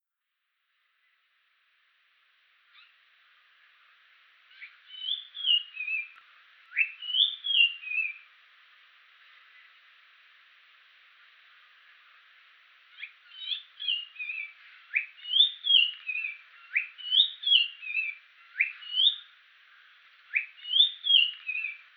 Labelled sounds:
Oriole Warbler (Hypergerus atriceps)
- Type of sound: song
- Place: Serrekunda, Kanifing Municipal Council, West Coast Region, Gambia
- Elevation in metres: 10
- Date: 2018-10-18 19:41